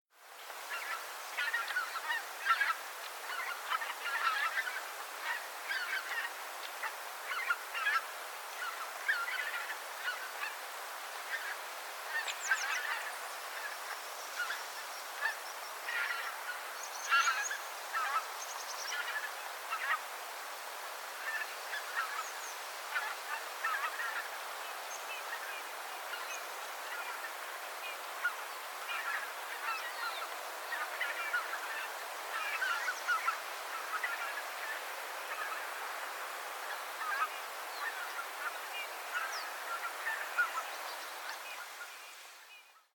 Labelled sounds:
Greater White-fronted Goose (Anser albifrons)
- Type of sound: call
- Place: Puotila, Helsinki, Uusimaa, Finland
- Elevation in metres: 0
- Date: 2020-10-05 08:30